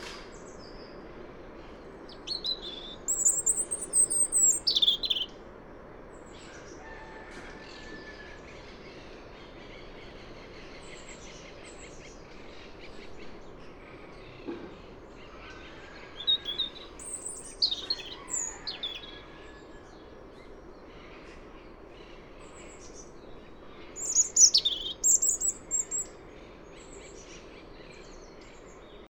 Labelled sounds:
European Robin (Erithacus rubecula)
- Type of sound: song